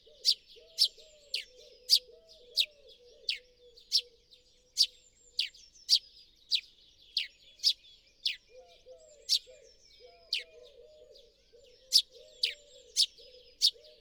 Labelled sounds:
Eurasian Tree Sparrow (Passer montanus)
- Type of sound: call